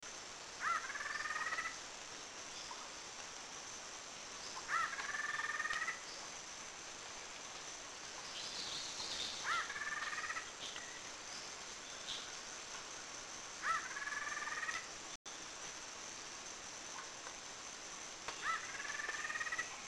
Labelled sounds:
Black-crowned Antshrike (Thamnophilus atrinucha)
- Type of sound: call
- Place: Parque Metropolitano, Panama
- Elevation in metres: 30
- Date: 2012-05-09